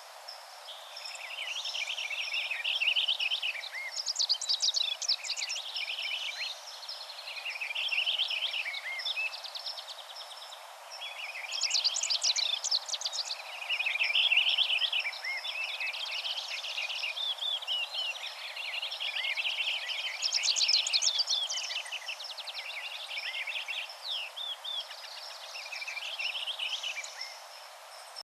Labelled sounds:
Purple Finch (Haemorhous purpureus)
- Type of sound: song